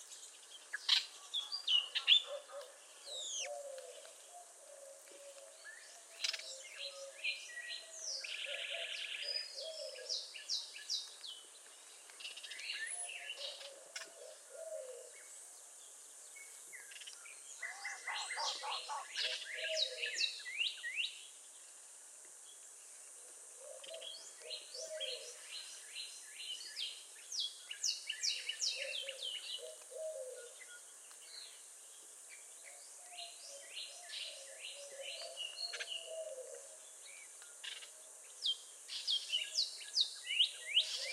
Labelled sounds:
Streak-backed Oriole (Icterus pustulatus)